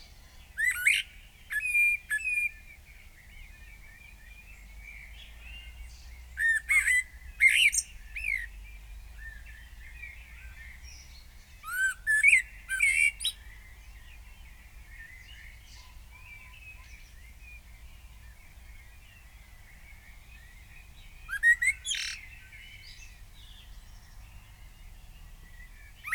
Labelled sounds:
Common Blackbird (Turdus merula)
- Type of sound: song